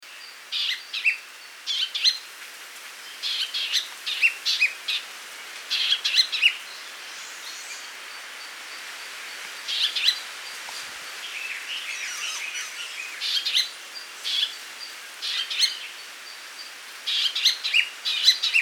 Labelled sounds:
Bronzy Sunbird (Nectarinia kilimensis)
- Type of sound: call
- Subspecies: arturi
- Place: Malawi, Nyika NP, Acacia stand, Northern Region
- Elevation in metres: 1900
- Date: 2015-11-30 09:49